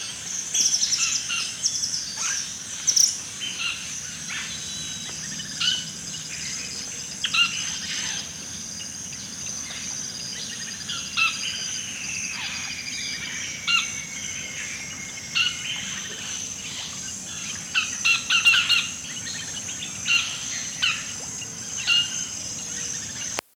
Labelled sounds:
Red-and-white Spinetail (Certhiaxis mustelinus)
- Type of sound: call
- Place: Ilha Marchantaria, south of Manaus, Brazil
- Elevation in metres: 10
- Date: 2001-07-08 07:45
- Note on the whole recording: Downstream end of island - flooded vegetation - birds recorded in XC318305, excited by playback